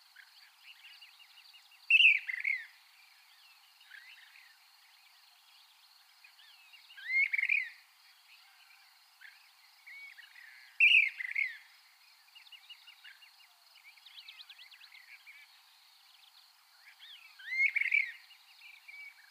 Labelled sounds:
Brown-crested Flycatcher (Myiarchus tyrannulus)
- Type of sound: dawn song